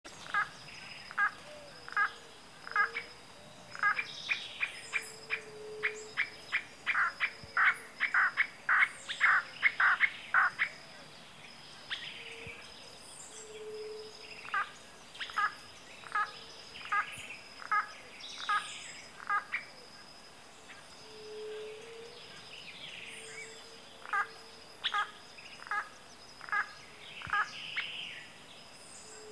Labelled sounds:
Rio de Janeiro Antbird (Cercomacra brasiliana)
- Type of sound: duet, song
- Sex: female, male
- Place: Três Rios, Rio de Janeiro, Brazil
- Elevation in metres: 320
- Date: 2011-01-08 08:30